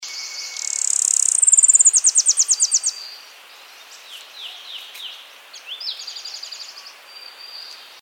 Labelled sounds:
Sichuan Leaf Warbler (Phylloscopus forresti)
- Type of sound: song
- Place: Wu Yi-Peng, Sichuan, China
- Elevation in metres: 2250
- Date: 2006-04-24 09:00